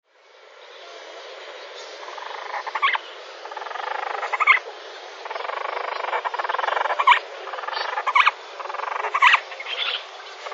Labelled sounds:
Band-rumped Storm Petrel (Hydrobates castro)
- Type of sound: song
- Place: Selvagem Grande, Ilhas Selvagens, Portugal
- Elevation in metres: 100
- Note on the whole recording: Bird calling from inside rock crevice (possibly female?)